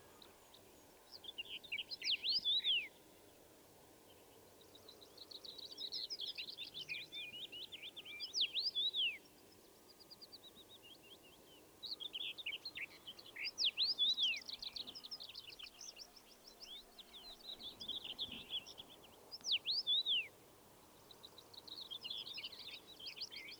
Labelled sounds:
Common Rosefinch (Carpodacus erythrinus)
- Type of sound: song